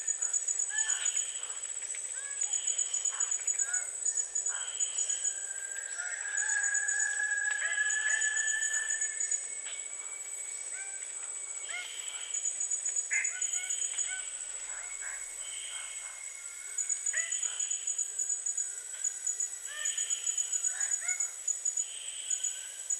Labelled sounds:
Greater Bird-of-paradise (Paradisaea apoda)
- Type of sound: call